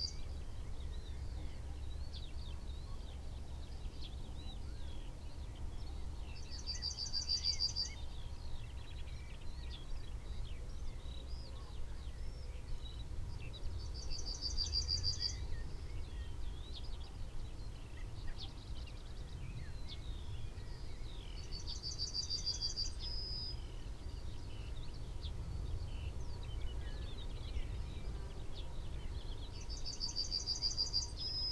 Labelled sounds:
Common Chiffchaff (Phylloscopus collybita)